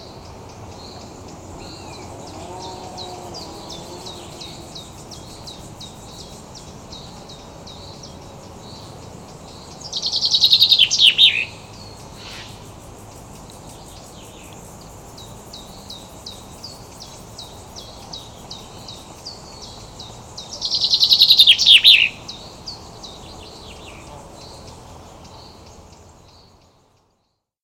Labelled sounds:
Common Chaffinch (Fringilla coelebs)
- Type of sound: song